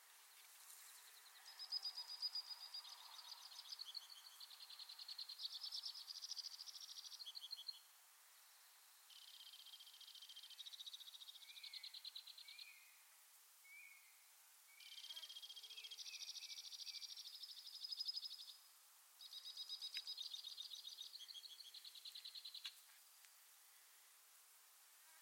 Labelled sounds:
Two-barred Crossbill (Loxia leucoptera)
- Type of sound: song
- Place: Wood Buffalo (near Fort Mackay), Division No. 16, Alberta, Canada
- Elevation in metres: 280
- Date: 2018-07-07 6:00
- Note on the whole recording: Male perched on tip of a six meter high Black Spruce, singing constantly